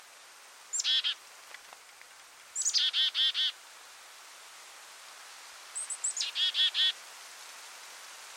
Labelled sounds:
Black-capped Chickadee (Poecile atricapillus)
- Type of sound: call
- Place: Invermay No. 305 (near Invermay), Division No. 9, Saskatchewan, Canada
- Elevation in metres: 550
- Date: 2015-08-12 13:53